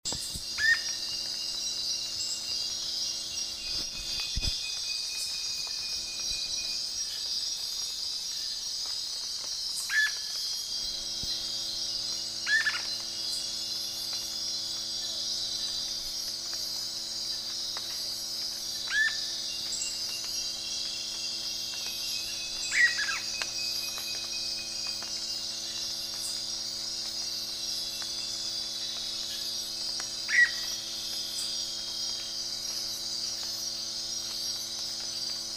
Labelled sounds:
Wallace's Owlet-nightjar (Aegotheles wallacii)
- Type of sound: call
- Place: Kwatu Lodge, Ketu River (Elevala River tributary), Western Province, Papua New Guinea
- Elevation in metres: 150
- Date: 2009-08-16 02:00
- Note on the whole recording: Found on a Rockjumper Birding tour